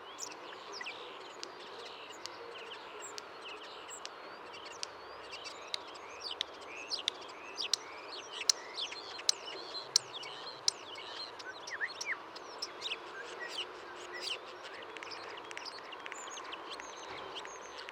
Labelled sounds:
Spotless Starling (Sturnus unicolor)
- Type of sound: song